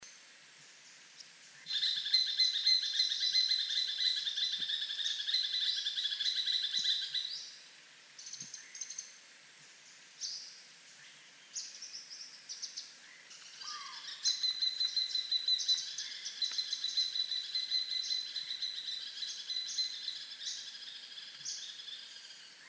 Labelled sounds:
Heart-spotted Woodpecker (Hemicircus canente)
- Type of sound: song
- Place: Bondla Wildlife Sanctuary, North Goa, Goa, India
- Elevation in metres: 320
- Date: 2021-01-26 08:30